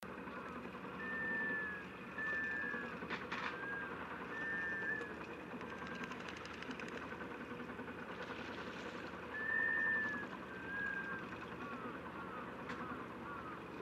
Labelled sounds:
Black Scoter (Melanitta americana)
- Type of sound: call
- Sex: male
- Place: Hamanaka-chō, Hokkaidō, Japan
- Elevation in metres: 0
- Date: 2015-01-21 09:30